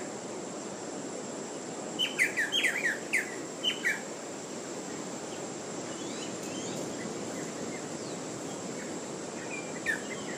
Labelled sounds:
Polynesian Wattled Honeyeater (Foulehaio carunculatus)